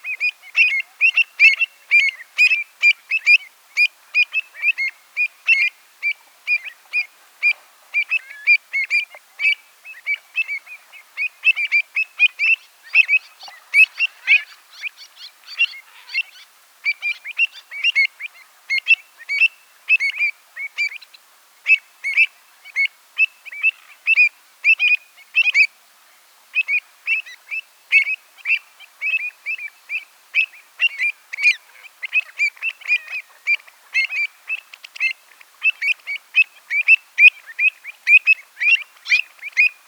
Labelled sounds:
Pied Avocet (Recurvirostra avosetta)